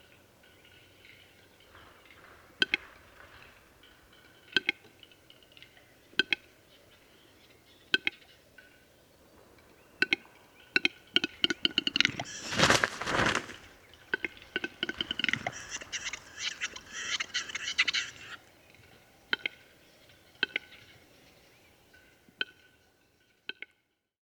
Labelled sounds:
Western Capercaillie (Tetrao urogallus)
- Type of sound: song